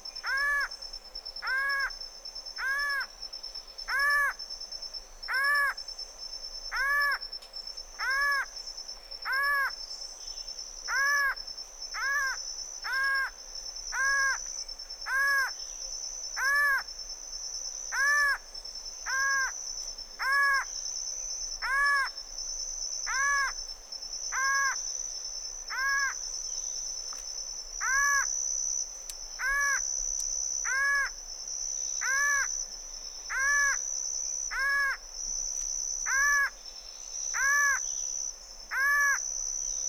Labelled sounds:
Variable Antshrike (Thamnophilus caerulescens)
- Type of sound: call